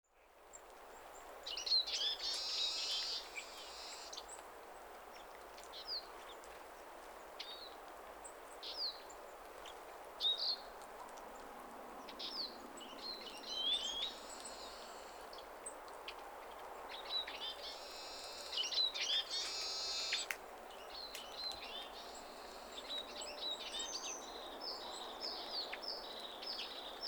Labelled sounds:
Eurasian Siskin (Spinus spinus)
- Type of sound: call, song
- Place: Gmina Lipowiec Kościelny, mławski, mazowieckie, Poland
- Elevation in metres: 160
- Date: 2014-02-21 12:00